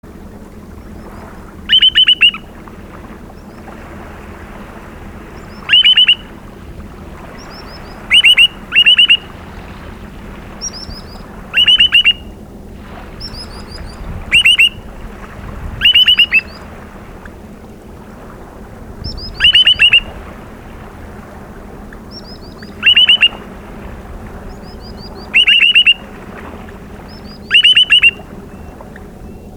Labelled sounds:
Terek Sandpiper (Xenus cinereus)
- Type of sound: call, song
- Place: Mariinsko-Posadskiy rayon, Chuvashia, Russian Federation
- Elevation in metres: 50
- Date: 2017-05-23 22:00